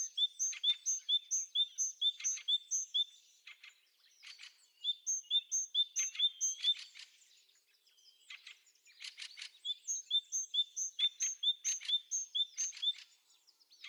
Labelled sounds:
Great Tit (Parus major)
- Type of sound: song